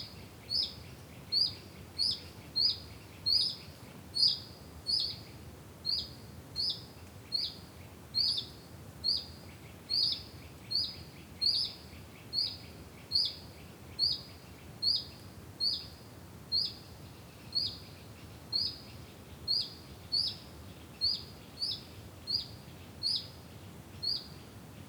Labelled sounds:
Common Chiffchaff (Phylloscopus collybita)